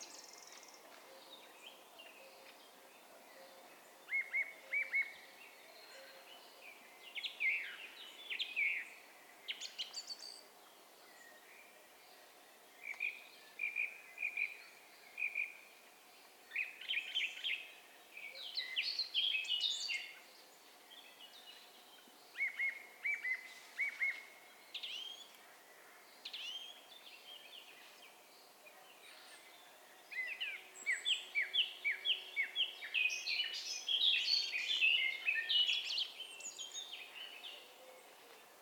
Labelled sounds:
Song Thrush (Turdus philomelos)
- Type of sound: song